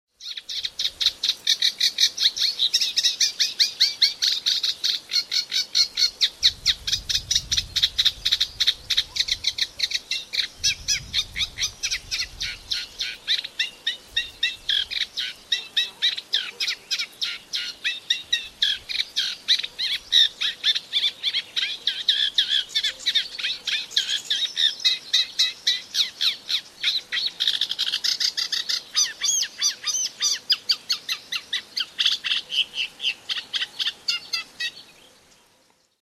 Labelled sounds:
Eurasian Reed Warbler (Acrocephalus scirpaceus)
- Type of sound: song
- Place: Konnunsuo, Lappeenranta, South Karelia, Finland
- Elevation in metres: 50
- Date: 2014-06-07